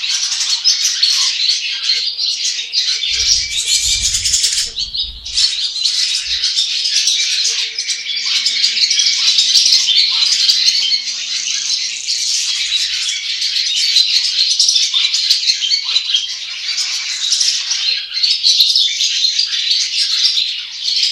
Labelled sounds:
Barn Swallow (Hirundo rustica)